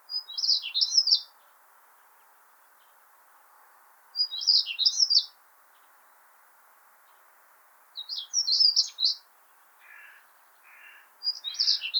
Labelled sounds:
European Stonechat (Saxicola rubicola)